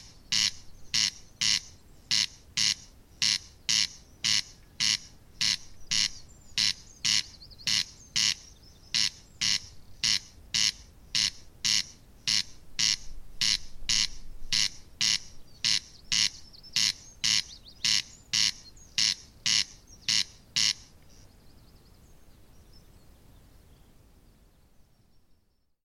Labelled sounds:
Corn Crake (Crex crex)
- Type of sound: call